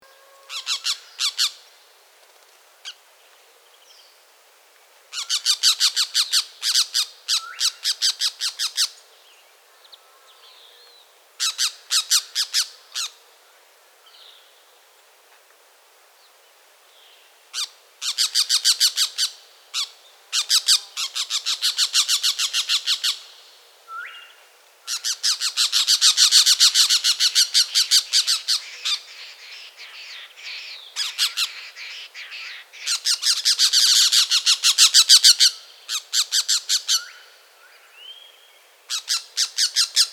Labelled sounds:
Grey-cheeked Parakeet (Brotogeris pyrrhoptera)
- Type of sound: call
- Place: Jorupe reserve, east of Macará, Loja, Ecuador
- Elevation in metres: 600
- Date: 2007-12-17 09:00
- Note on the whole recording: calls from a medium-sized flock perched in a large tree